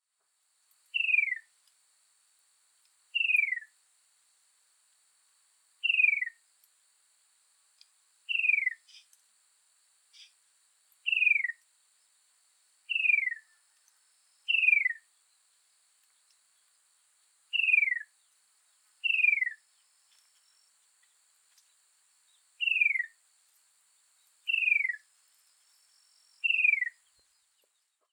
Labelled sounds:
Chestnut-capped Babbler (Timalia pileata)
- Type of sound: song
- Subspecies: smithi
- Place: Nong Khamsen wetland, Vientiane Prefecture, Laos
- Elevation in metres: 170
- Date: 2021-01-03 08:30